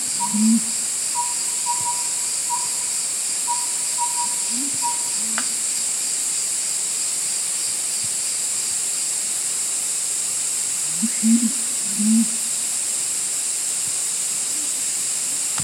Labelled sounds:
Mountain Imperial Pigeon (Ducula badia)
- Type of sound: song